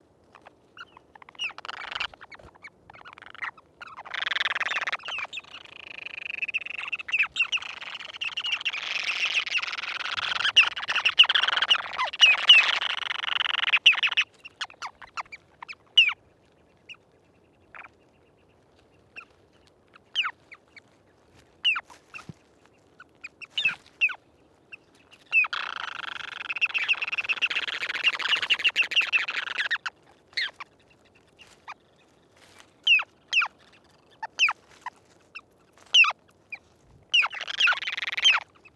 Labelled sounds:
Ruddy Turnstone (Arenaria interpres)
- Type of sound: call
- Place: Boulmer, Northumberland, England, United Kingdom
- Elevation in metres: 0
- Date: 1999-01-17 09:30
- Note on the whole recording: calls while feeding, small flock; very close, mic buried in seaweed